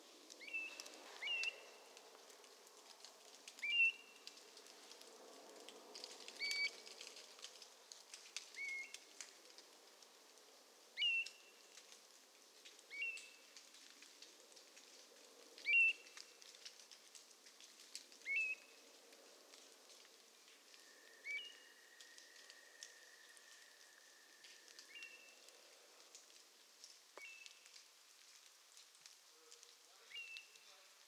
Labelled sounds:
European Golden Plover (Pluvialis apricaria)
- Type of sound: flight call
- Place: Arbonne-la-Forêt, Seine-et-Marne, Île-de-France, France
- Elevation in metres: 80
- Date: 2021-01-31 08:00